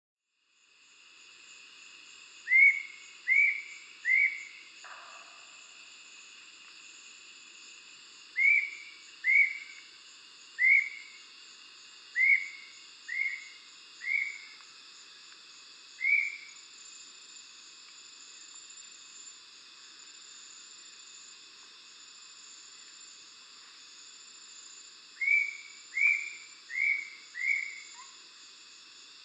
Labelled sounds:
White-fronted Manakin (Lepidothrix serena)
- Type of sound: song
- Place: Brownsberg, Brokopondo, Suriname
- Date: 2014-03-18 11:00